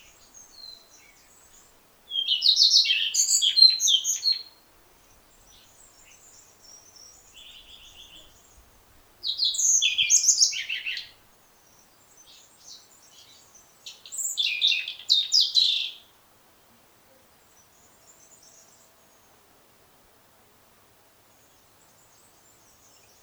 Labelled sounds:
Common Redstart (Phoenicurus phoenicurus)
- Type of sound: song